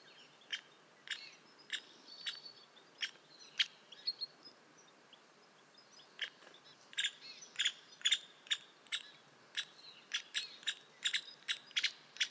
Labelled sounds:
Nuttall's Woodpecker (Dryobates nuttallii)
- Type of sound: call